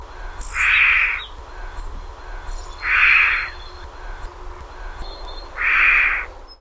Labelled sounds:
Eurasian Hoopoe (Upupa epops)
- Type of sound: alarm call
- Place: Lucciana, Haute-Corse, Corse, France
- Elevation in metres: 0
- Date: 2011-04-04 07:00